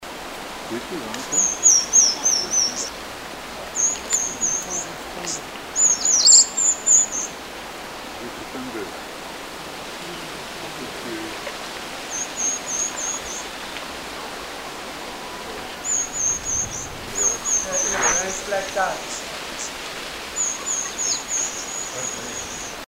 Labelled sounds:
Common Jery (Neomixis tenella)
- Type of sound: call
- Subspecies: orientalis
- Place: Andasibe, Perinet, Toamasina, Madagascar
- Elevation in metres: 950
- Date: 2013-11-16 09:30